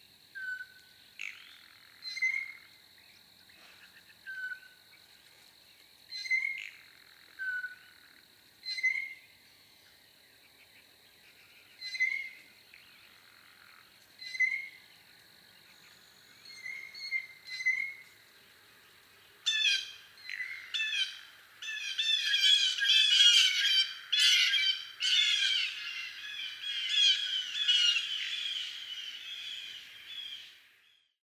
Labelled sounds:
Blue Jay (Cyanocitta cristata)